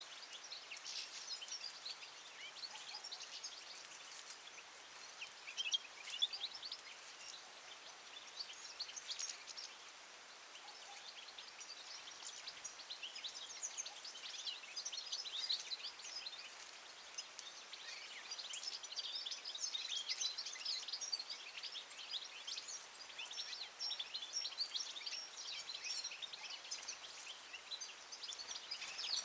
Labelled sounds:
European Goldfinch (Carduelis carduelis)
- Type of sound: call, subsong
- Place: Córdoba (near Santa María de Trassierra), Córdoba, Andalucía, Spain
- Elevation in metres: 360
- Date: 2022-12-21